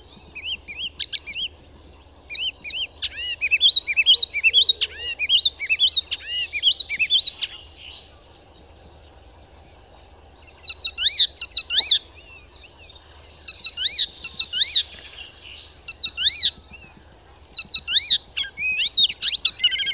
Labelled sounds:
Icterine Warbler (Hippolais icterina)
- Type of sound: song